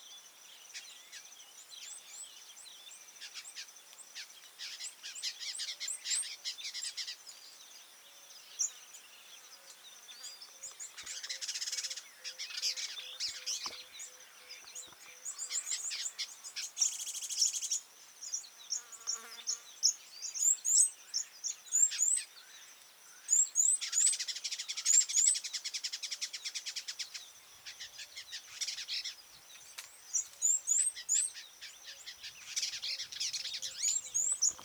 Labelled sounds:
Cameroon Indigobird (Vidua camerunensis)
- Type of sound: song